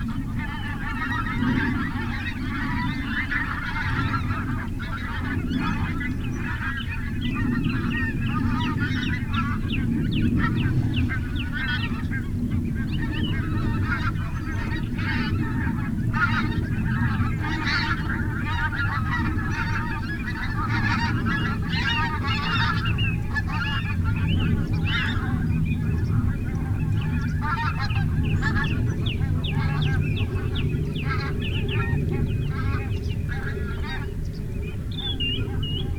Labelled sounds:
Song Thrush (Turdus philomelos)
- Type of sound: song